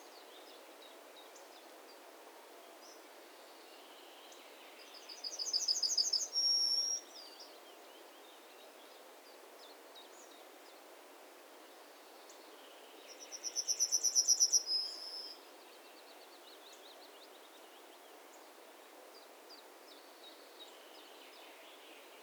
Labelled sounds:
Yellowhammer (Emberiza citrinella)
- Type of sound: song